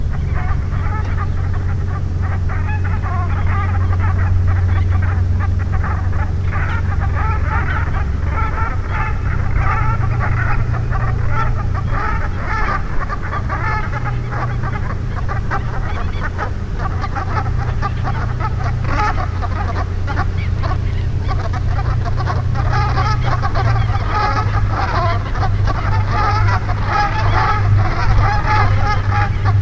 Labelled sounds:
Brant Goose (Branta bernicla)
- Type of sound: nocturnal flight call
- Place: Nationalparkzentrum Wattenmeer (near Cuxhaven), Niedersachsen, Germany
- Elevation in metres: 10
- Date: 2023-05-25 03:30